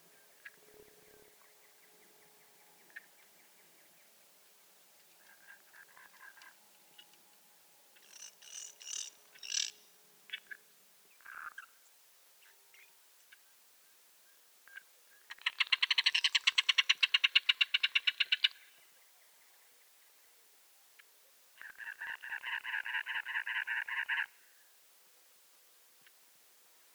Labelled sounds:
Cactus Wren (Campylorhynchus brunneicapillus)